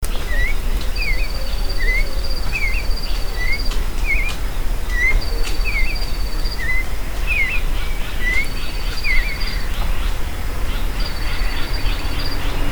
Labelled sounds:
Gabela Akalat (Sheppardia gabela)
- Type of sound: song
- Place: Kumbira - Conda area (ANGOLA BIRDING ROUTE), Angola
- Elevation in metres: 900
- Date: 2021-08-28 06:49